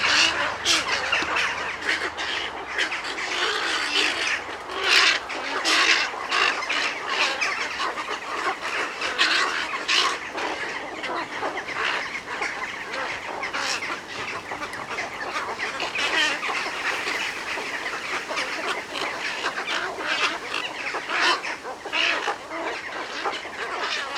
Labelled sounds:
Western Cattle Egret (Bubulcus ibis)